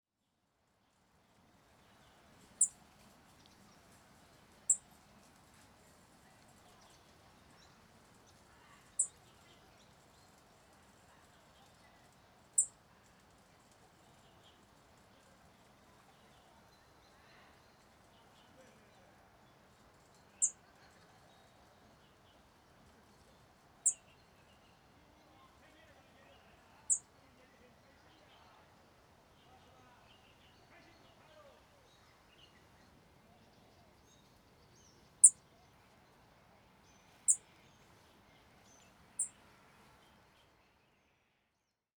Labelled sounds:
Black-faced Bunting (Emberiza spodocephala)
- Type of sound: call
- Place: Century Park, Shanghai, China
- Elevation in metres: 0
- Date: 2024-01-07 09:20